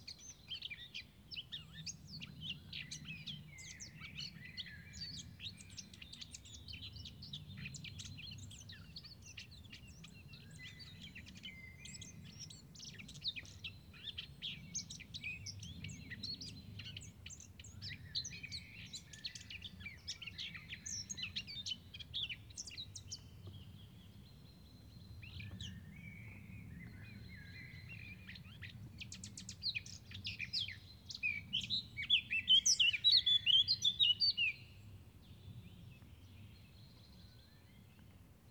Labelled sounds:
Eurasian Blackcap (Sylvia atricapilla)